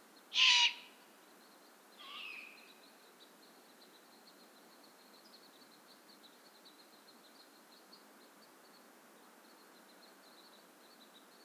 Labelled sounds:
Great Horned Owl (Bubo virginianus)